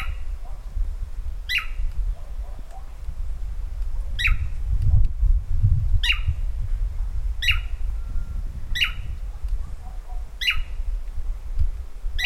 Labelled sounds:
Blue Manakin (Chiroxiphia caudata)
- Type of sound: call